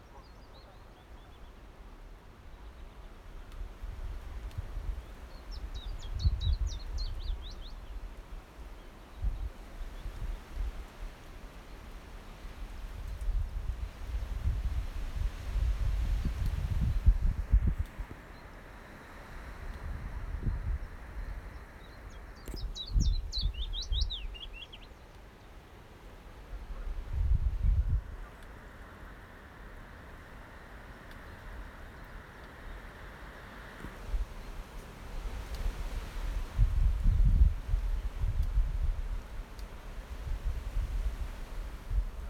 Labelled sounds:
Willow Warbler (Phylloscopus trochilus)